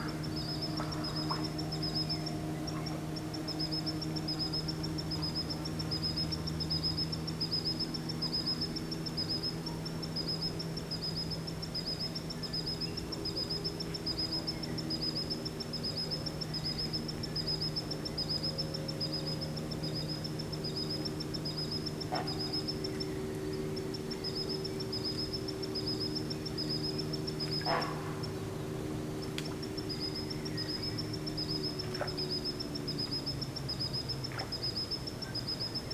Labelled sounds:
Common Sandpiper (Actitis hypoleucos)
- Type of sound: call